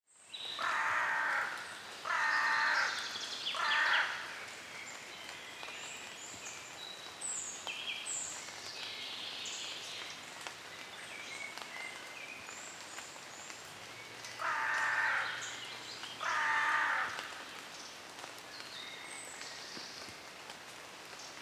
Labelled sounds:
Hooded Crow (Corvus cornix)
- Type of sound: call
- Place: Chammaz Kola, Nur, Mazandaran Province, Iran
- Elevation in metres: 0
- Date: 2022-04-22 09:00